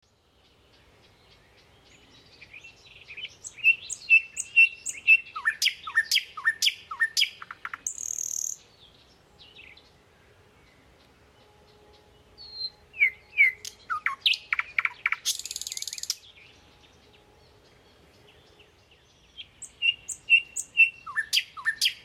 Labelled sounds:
Thrush Nightingale (Luscinia luscinia)
- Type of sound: song
- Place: Naliboki State Landscape, Belarus
- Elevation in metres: 170
- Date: 2014-05-24 04:30